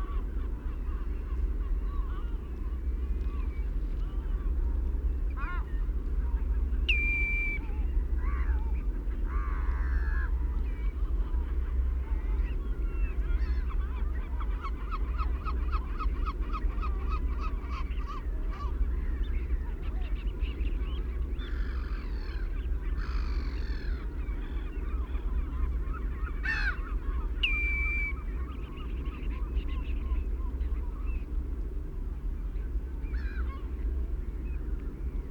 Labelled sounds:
Black-headed Gull (Chroicocephalus ridibundus)